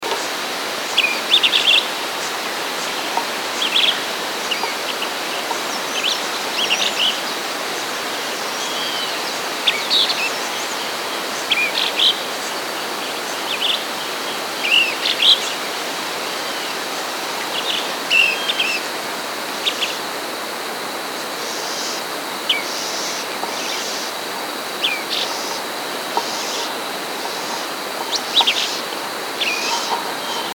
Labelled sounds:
Small-billed Elaenia (Elaenia parvirostris)
- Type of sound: song
- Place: Sao Roque, Sao Paulo, Brazil
- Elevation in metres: 800
- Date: 2007-12-16 7:30